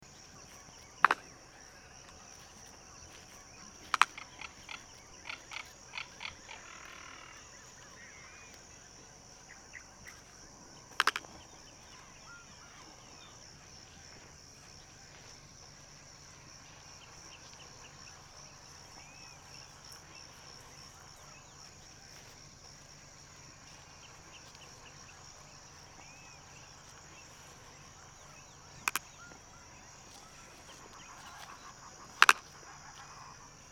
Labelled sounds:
Jabiru (Jabiru mycteria)
- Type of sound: bill snap
- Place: Fazenda Santa Tereza, Rio Pixaim, Mato Grosso, Brazil
- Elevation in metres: 110
- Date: 2012-10-12 17:30
- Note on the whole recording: bill snaps given by one of two adult birds on the ground in the lawn around the lodge, as I was walking towards it